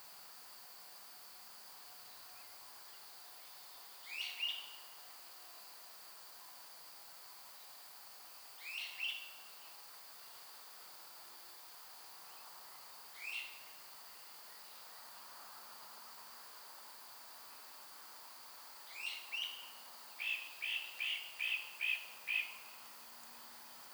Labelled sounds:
Great Crested Flycatcher (Myiarchus crinitus)
- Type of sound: song